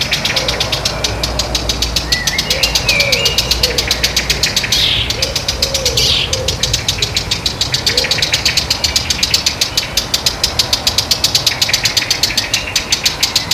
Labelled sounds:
Eurasian Blackcap (Sylvia atricapilla)
- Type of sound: alarm call